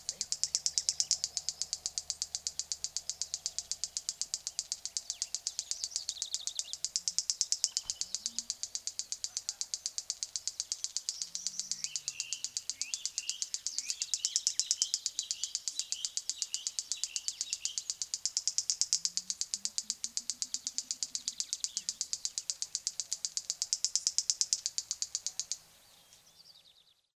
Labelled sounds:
Wren-like Rushbird (Phleocryptes melanops)
- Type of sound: song